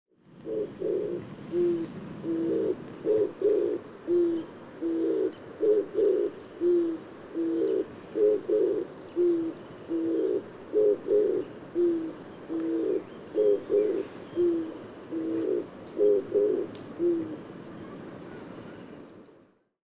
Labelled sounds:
Oriental Turtle Dove (Streptopelia orientalis)
- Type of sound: Song
- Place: Baijnath, Uttarakhand, India
- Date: 2019-04-15 17:00